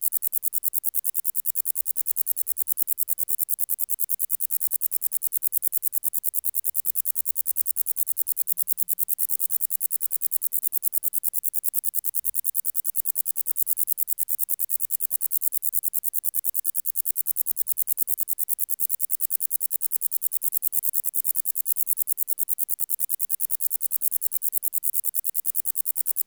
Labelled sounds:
Croatian Meadow Bush-cricket (Bicolorana kraussi)
- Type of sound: calling song